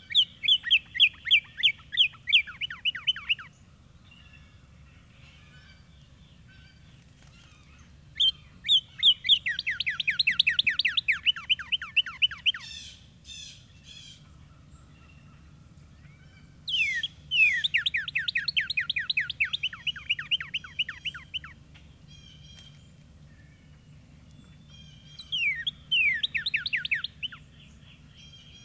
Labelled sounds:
Northern Cardinal (Cardinalis cardinalis)
- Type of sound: song